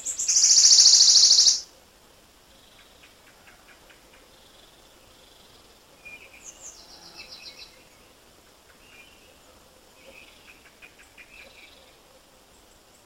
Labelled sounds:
Wood Warbler (Phylloscopus sibilatrix)